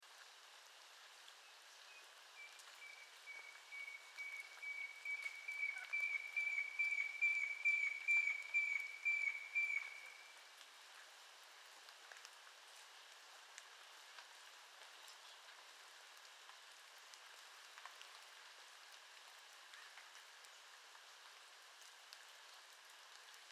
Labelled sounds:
Eared Quetzal (Euptilotis neoxenus)
- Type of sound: song
- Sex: male
- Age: adult
- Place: Cerro Cinco Millas, near Madera, Chihuahua, Mexico
- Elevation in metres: 2400
- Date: 2021-08-10 17:04
- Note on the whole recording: 1st recording of two (2nd recording is XC677076); two birds counter-singing; interval shortened at 3:47, primarily one bird on mic, the other very faintly heard in the background, a very small, noisy stream in the foreground; shortened at 10:41 for two more songs; interval shortened at 11:17 for another long series, the second bird visible at times on the sonagram but inaudible; shortened at 18:02, primary bird from 25 m up in very tall aspen trees, the other bird behind me